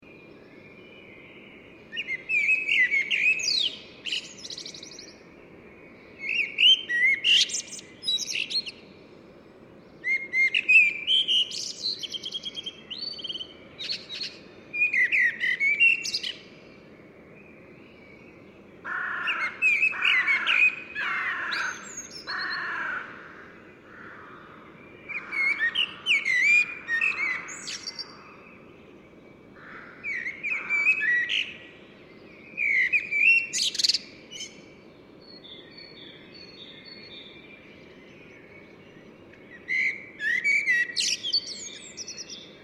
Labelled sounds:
Common Blackbird (Turdus merula)
- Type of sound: song
- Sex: male
- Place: Villeurbanne, Rhône, Auvergne-Rhône-Alpes, France
- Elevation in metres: 170
- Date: 2020-04-12 06:00
- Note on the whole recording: Perché dans un platane